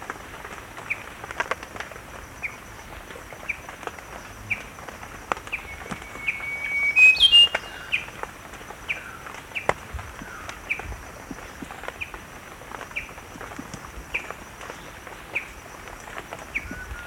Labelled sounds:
Shade Bush Warbler (Horornis parens)
- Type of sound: song